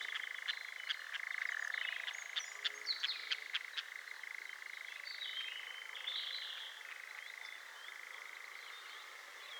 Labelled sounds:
European Nightjar (Caprimulgus europaeus)
- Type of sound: alarm call, flight call
- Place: Rochefort-en-Yvelines, Yvelines, Île-de-France, France
- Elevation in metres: 110
- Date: 2020-05-16 21:00